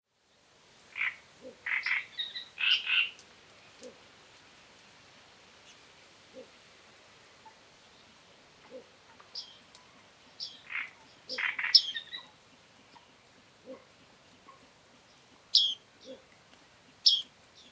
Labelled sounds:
Great Reed Warbler (Acrocephalus arundinaceus)
- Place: Sultan Marshes, Kayseri, Turkey
- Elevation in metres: 1100
- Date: 2022-06-07 17:30